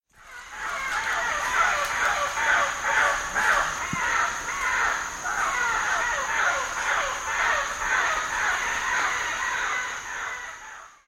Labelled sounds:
Red-throated Caracara (Ibycter americanus)
- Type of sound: call
- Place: Rio Grande forest reserve, Bolívar, Venezuela
- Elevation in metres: 160
- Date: 2015-02-05 05:30